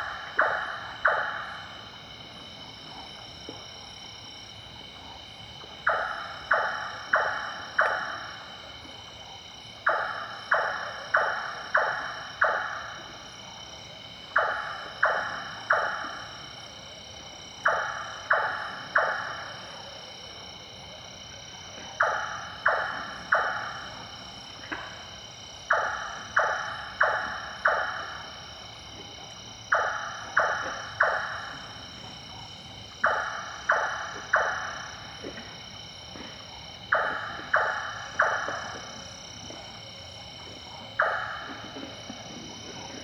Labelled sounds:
Large-tailed Nightjar (Caprimulgus macrurus)
- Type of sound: song